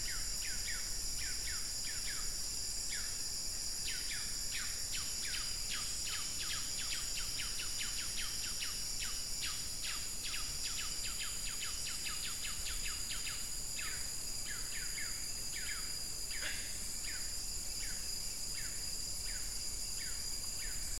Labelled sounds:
Yellow-lored Bristlebill (Bleda notatus)
- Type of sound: call
- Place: Lompole, Bandundu, Mai-Ndombe, Congo (Democratic Republic)
- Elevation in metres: 360
- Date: 2023-01-02